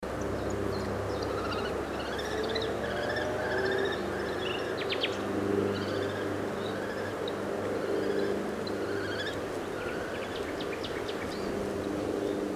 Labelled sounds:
Common Kestrel (Falco tinnunculus)
- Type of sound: call, flight call
- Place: Nogent-l'Abbesse, Marne, Grand Est, France
- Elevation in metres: 180
- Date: 2021-04-24 15:30